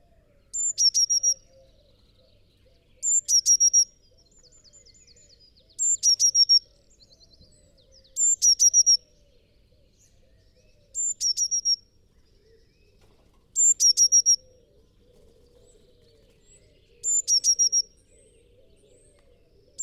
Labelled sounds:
Eurasian Blue Tit (Cyanistes caeruleus)